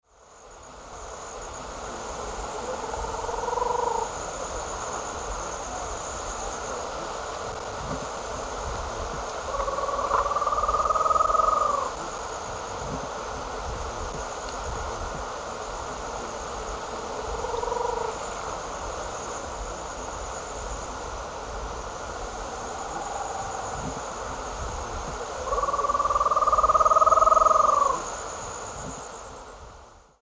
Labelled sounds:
West Peruvian Screech Owl (Megascops roboratus)
- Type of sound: song, songs
- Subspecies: pacificus
- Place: Loja: Celica-El Empalme road, Ecuador
- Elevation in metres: 880